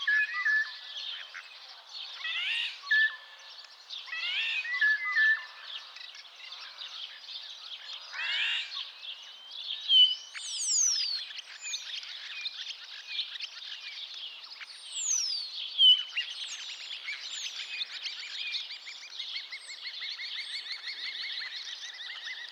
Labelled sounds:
Common Starling (Sturnus vulgaris)